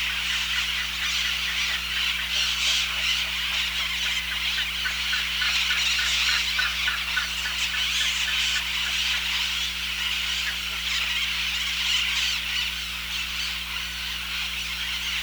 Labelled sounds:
Blue-crowned Parakeet (Thectocercus acuticaudatus)
- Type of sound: flight call